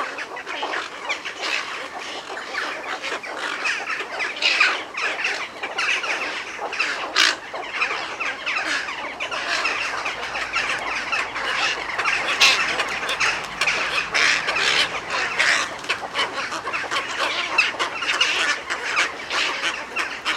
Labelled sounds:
Western Cattle Egret (Bubulcus ibis)